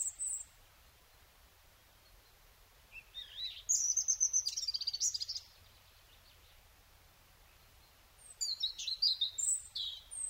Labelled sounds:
European Robin (Erithacus rubecula)
- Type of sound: song